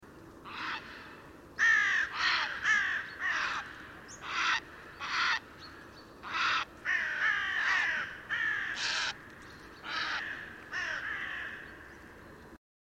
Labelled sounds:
Grey Heron (Ardea cinerea)
- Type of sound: call
- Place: Joyeux, Ain, Auvergne-Rhône-Alpes, France
- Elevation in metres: 280
- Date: 2018-12-23 10:00